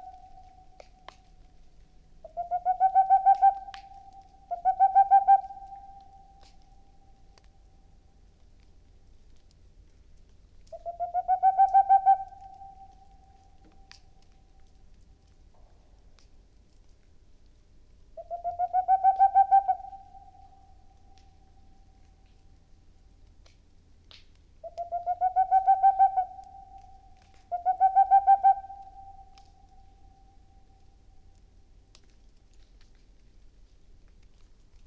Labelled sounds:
Boreal Owl (Aegolius funereus)
- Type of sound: song